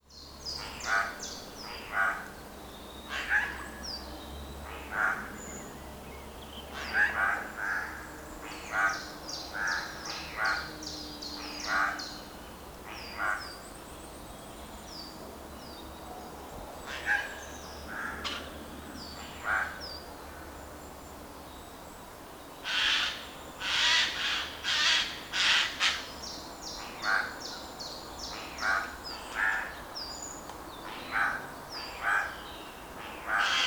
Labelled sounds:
Eurasian Jay (Garrulus glandarius)
- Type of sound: call
- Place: Fridefont, Cantal, Auvergne Rhône-Alpes, France
- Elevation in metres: 850
- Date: 2016-04-10 11:05